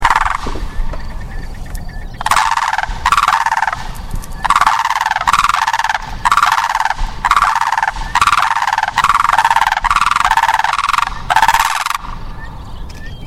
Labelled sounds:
Blue Crane (Grus paradisea)
- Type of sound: call
- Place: Grotto Bay area, South Africa
- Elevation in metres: 150
- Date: 2009-11-03 06:49